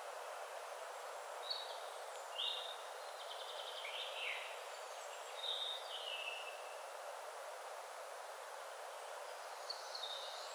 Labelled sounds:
Common Chaffinch (Fringilla coelebs)